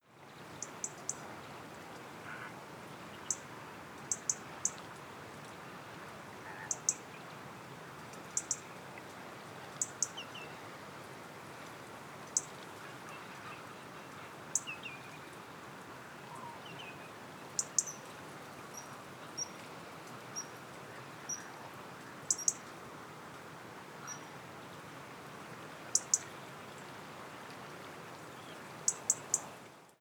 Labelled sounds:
European Robin (Erithacus rubecula)
- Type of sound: call
- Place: Yumurtalık Lagünleri Milli Parkı (Halep çamı ormanı), Adana, Turkey
- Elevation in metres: 0
- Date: 2020-12-14 08:50
- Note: High-pass filtered (750Hz, 6dB). d100 + clippy em272 stereo